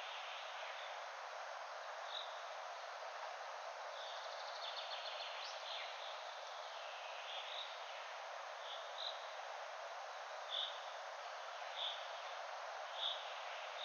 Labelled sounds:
Common Chaffinch (Fringilla coelebs)